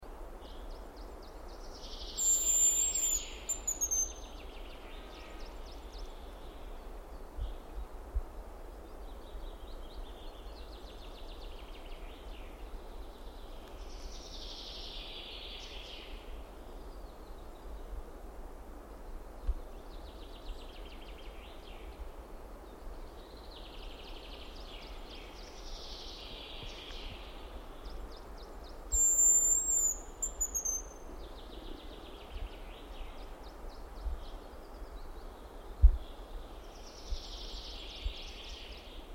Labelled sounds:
Hazel Grouse (Tetrastes bonasia)
- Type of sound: song
- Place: Augustów Forest, Poland
- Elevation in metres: 140
- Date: 2013-05-02 12:00